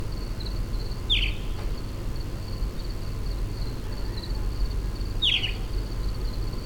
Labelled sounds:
Blackstart (Oenanthe melanura)
- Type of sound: song
- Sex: male
- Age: adult
- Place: Taqah, Dhofar Governorate, Oman
- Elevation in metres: 50
- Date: 2023-03-01 05:00